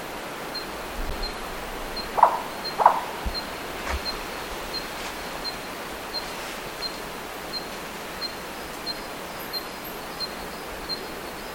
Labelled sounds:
Cinnabar Boobook (Ninox ios)
- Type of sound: song
- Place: Gunung Ambang, Sulawesi, Indonesia
- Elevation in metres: 1300
- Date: 2014-09-11 20:00